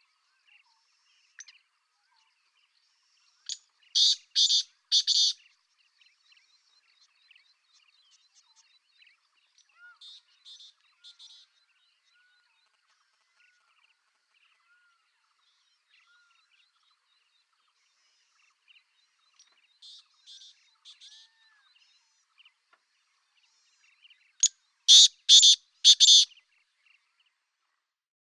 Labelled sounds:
Black Francolin (Francolinus francolinus)
- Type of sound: song